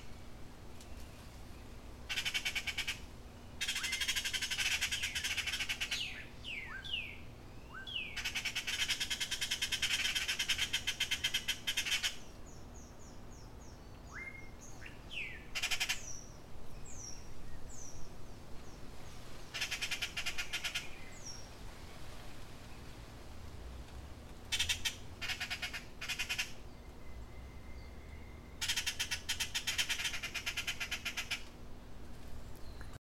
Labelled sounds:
Yucatan Jay (Cyanocorax yucatanicus)
- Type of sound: call